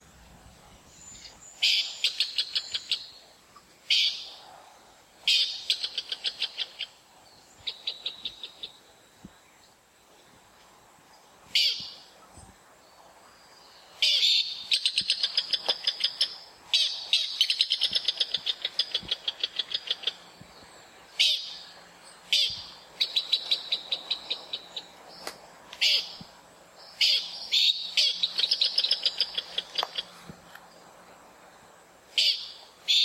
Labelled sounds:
Northern Jacana (Jacana spinosa)
- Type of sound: alarm call
- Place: La Montañita, UNAG, Honduras
- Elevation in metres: 360
- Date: 2015-09-26 08:00